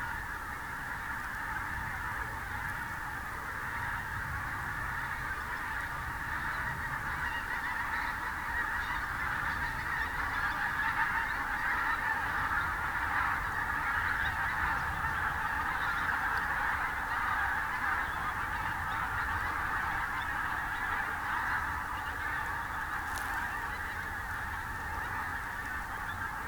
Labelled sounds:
Pink-footed Goose (Anser brachyrhynchus)